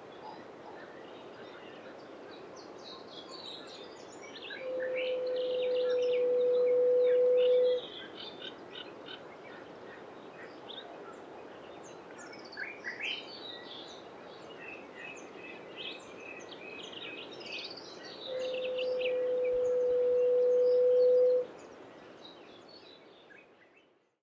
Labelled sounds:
Buff-spotted Flufftail (Sarothrura elegans)
- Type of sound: call